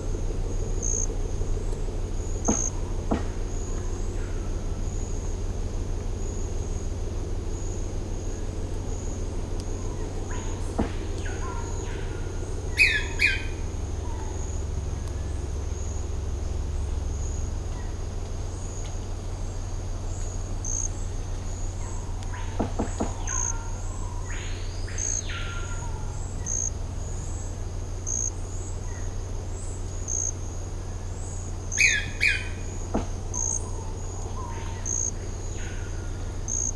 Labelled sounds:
Brownish Twistwing (Cnipodectes subbrunneus)